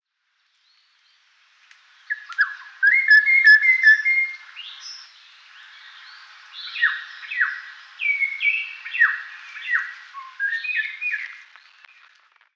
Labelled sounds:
Chorister Robin-Chat (Cossypha dichroa)
- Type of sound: imitation, song
- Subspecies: dichroa
- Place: Hessequa Local Municipality (near Barrydale), Overberg District Municipality, Western Cape, South Africa
- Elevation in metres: 400
- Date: 2022-12-05 07:24
- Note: Imitating Black-headed Oriole and African Emerald Cuckoo